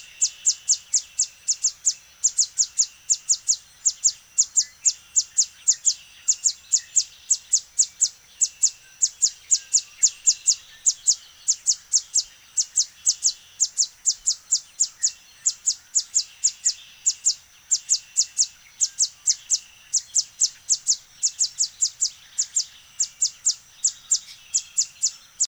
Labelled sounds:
American Yellow Warbler (Setophaga aestiva)
- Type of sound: begging call